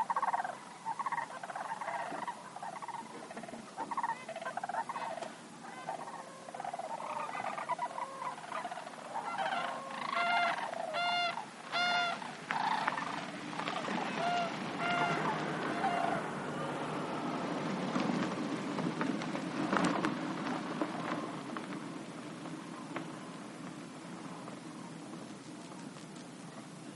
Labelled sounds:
Sandhill Crane (Antigone canadensis)
- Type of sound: call